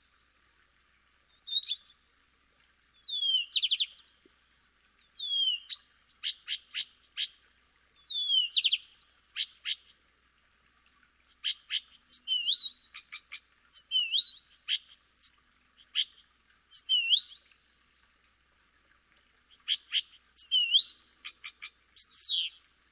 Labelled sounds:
Blyth's Reed Warbler (Acrocephalus dumetorum)
- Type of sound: song